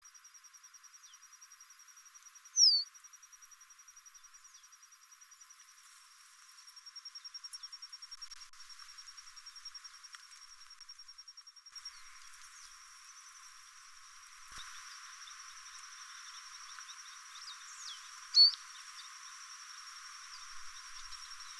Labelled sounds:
Chestnut Seedeater (Sporophila cinnamomea)
- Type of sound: call
- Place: Rio Grande do Sul, Brazil
- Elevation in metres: 0
- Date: 2008-12-13 18:47